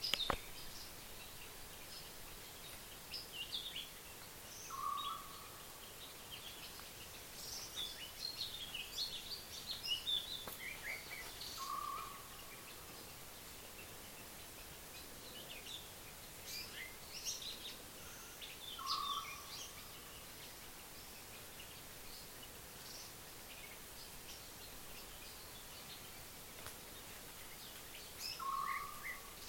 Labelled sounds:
Annobon Scops Owl (Otus feae)
- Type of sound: call
- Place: Near Pico Lago Annobon Island, Equatorial Guinea
- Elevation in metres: 350
- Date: 2016-10-22 18:30